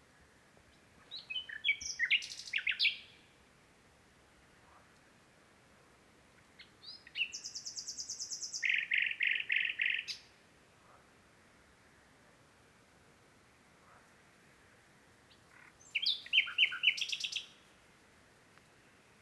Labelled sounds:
Common Nightingale (Luscinia megarhynchos)
- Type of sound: song